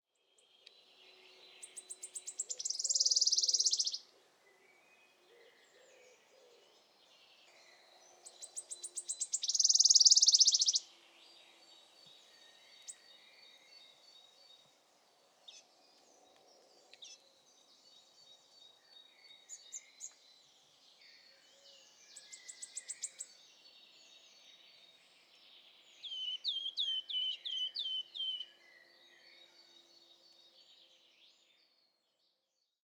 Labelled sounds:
Wood Warbler (Phylloscopus sibilatrix)
- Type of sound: call, song
- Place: Marigny-le-Cahouët, Côte-d'Or, Bourgogne-Franche-Comté, France
- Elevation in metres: 380
- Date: 2021-04-26 08:48